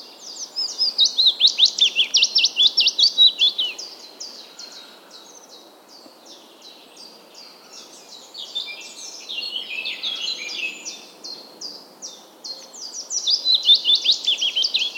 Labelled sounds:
Willow Warbler (Phylloscopus trochilus)
- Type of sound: song